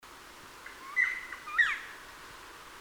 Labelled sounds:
Black Woodpecker (Dryocopus martius)
- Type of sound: call, song
- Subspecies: martius
- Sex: male
- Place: Jabłonna (near Gmina Jabłonna), Legionowo County, Masovian Voivodeship, Poland
- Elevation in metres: 80
- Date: 2013-03-27 12:00